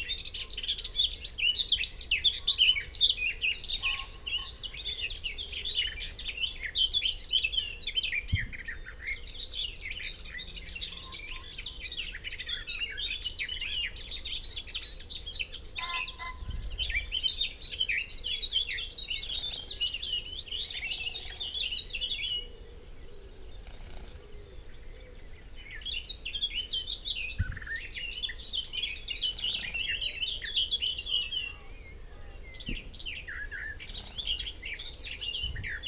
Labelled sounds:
Garden Warbler (Sylvia borin)
- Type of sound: song